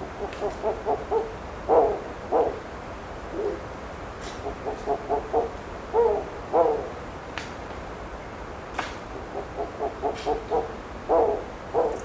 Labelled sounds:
Rufous-banded Owl (Strix albitarsis)
- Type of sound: song